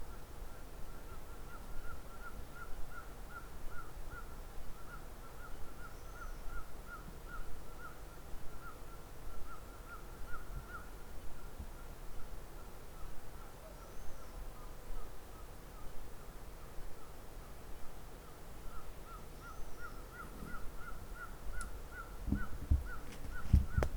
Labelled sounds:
Masked Trogon (Trogon personatus)
- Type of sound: call, song
- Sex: male
- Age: adult
- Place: Reserva Guaquira, Vereda Pueblo Nuevo, Ubaque, Cundinamarca, Colombia
- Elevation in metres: 2800
- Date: 2020-01-06 07:30
- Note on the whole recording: Same male as XC558160